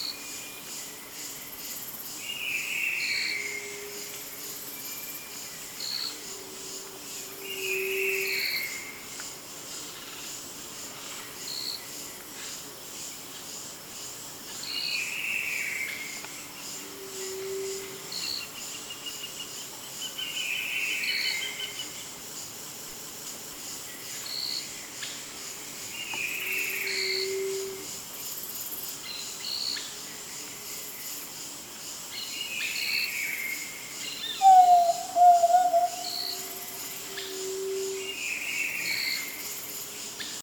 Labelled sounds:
Yellow-legged Tinamou (Crypturellus noctivagus)
- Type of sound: song